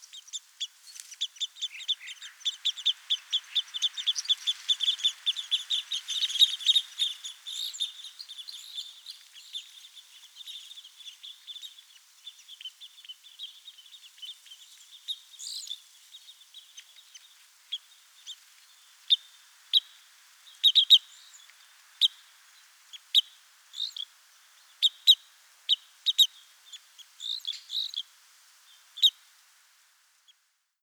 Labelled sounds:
Parrot Crossbill (Loxia pytyopsittacus)